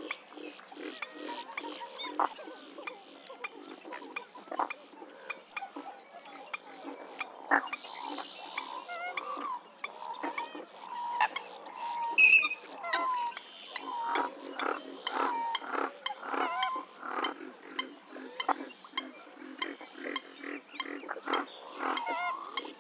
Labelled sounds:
Purple Gallinule (Porphyrio martinica)